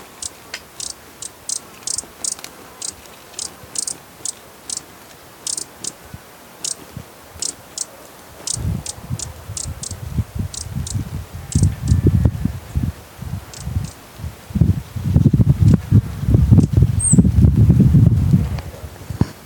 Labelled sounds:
Speckled Hummingbird (Adelomyia melanogenys)
- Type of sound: call
- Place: Sinsicap, La Libertad, Peru
- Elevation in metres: 2300
- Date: 2013-08-18 12:00
- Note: calls while feeding on a bush